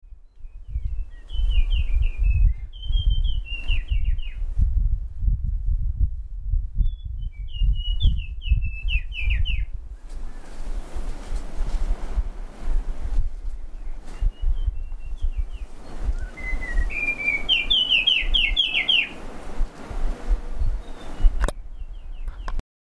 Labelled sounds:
Mountain Blackeye (Zosterops emiliae)
- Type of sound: song
- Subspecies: emiliae
- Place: Mount Kinabalu Summit Trail, c.2700m, Malaysia
- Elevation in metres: 2700
- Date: 2013-12-14 10:30